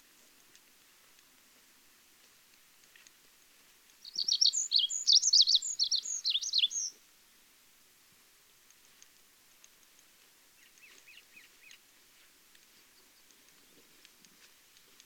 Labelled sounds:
Olive-backed Pipit (Anthus hodgsoni)
- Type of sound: song